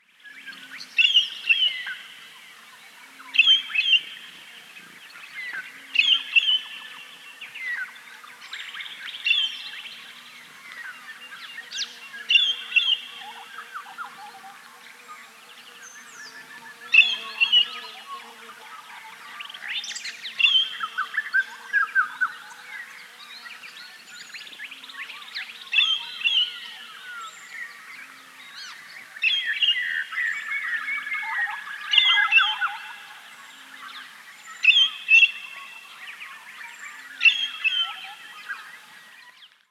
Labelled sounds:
Grey Currawong (Strepera versicolor)
- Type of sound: call
- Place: Gluepot, South Australia, Australia
- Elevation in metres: 70
- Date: 2016-08-31 09:00